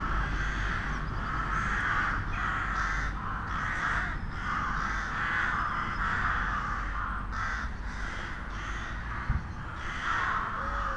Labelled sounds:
Rook (Corvus frugilegus)
- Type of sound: call, flight call
- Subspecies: frugilegus
- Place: The Grove (near Bamburgh), Northumberland, England, United Kingdom
- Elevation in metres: 30
- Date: 2024-02-22 07:33